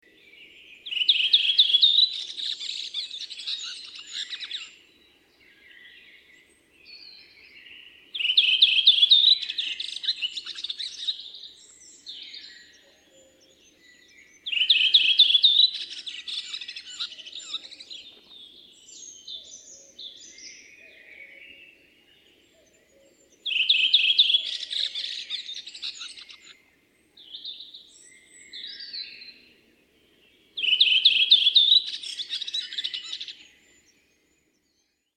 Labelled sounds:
Redwing (Turdus iliacus)
- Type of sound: song
- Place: Hiunjärvi, Uusikaupunki, Vakka-Suomi, Finland
- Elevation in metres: 10
- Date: 2010-05-30